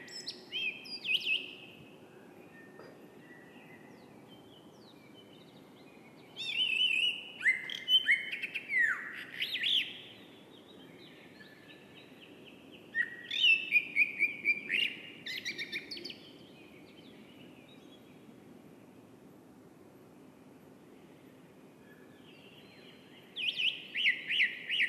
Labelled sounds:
Chinese Blackbird (Turdus mandarinus)